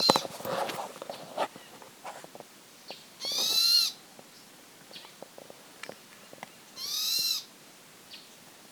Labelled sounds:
Orange-billed Nightingale-Thrush (Catharus aurantiirostris)
- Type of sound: call
- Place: Reserva Monte Mojino--Rancho El Guayabo, Sonora, MX, Mexico
- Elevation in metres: 340
- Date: 2015-12-19 09:30